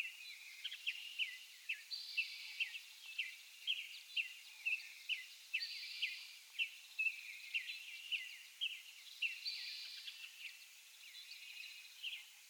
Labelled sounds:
Western Bluebird (Sialia mexicana)
- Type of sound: dawn calling